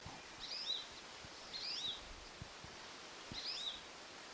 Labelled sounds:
American Goldfinch (Spinus tristis)
- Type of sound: song
- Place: Bruce Peninsula Bird Observatory, Canada
- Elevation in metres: 180
- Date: 2017-05-15 06:30